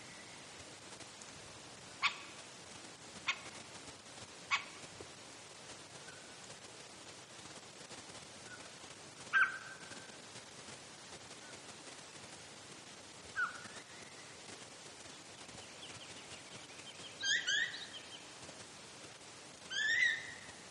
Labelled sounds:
Canada Jay (Perisoreus canadensis)
- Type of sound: call